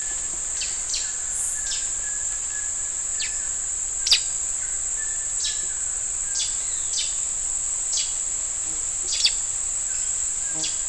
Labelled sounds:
Black-chinned Antbird (Hypocnemoides melanopogon)
- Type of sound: call
- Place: Caño Colorado, Monagas, Venezuela
- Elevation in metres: 0
- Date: 1994-03-05
- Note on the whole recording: ID certainty 100%. (Archiv. tape 8 side A track 23 seq. A)